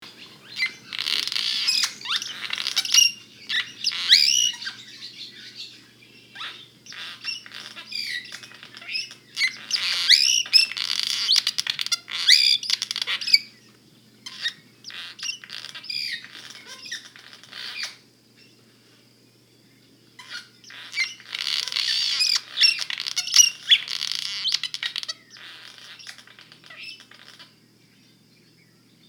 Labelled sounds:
American Cliff Swallow (Petrochelidon pyrrhonota)
- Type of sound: song
- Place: Wildlife Loop Rd, Custer State Park, South Dakota, United States
- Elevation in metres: 1200
- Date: 2015-06-24 06:30
- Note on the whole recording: Agitated calls/songs from several birds in nests under the eaves of the wildlife visitor center building